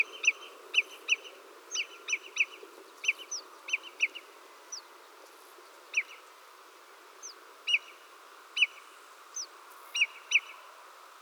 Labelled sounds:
Common Greenshank (Tringa nebularia)
- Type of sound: call
- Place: Yakutsk, Gorod Yakutsk, Sakha (Yakutiya) Republits, Russian Federation
- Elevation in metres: 120
- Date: 2017-07-02 13:30
- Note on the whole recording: High pass filter (1400Hz, 6dB) with Audacity